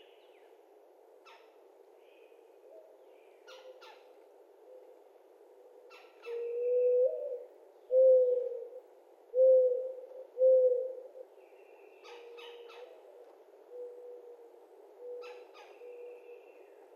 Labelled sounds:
Mourning Dove (Zenaida macroura)
- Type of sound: song